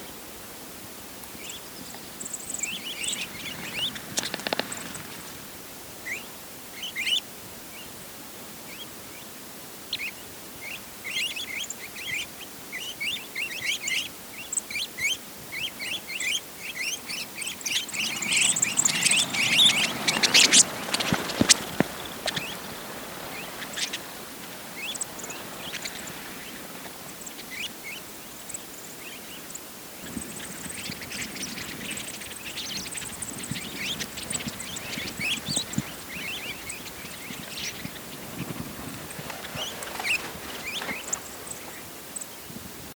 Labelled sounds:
Bright-rumped Yellow Finch (Sicalis uropigyalis)
- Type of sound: call